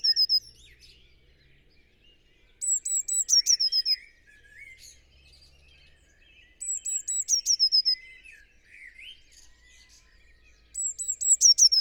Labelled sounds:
Eurasian Blue Tit (Cyanistes caeruleus)